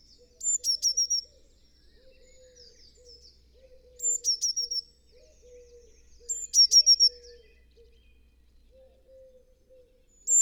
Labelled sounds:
Eurasian Blue Tit (Cyanistes caeruleus)
- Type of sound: song